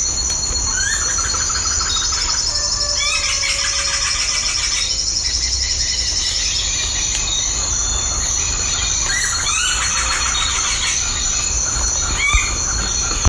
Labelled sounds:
Rufous-headed Woodpecker (Celeus spectabilis)
- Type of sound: song